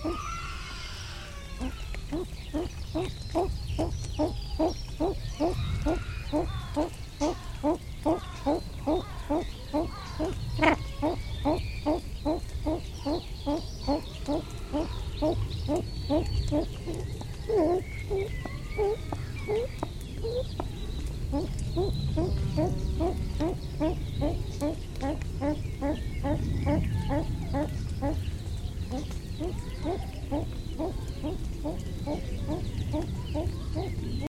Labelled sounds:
Common Pheasant (Phasianus colchicus)
- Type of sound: call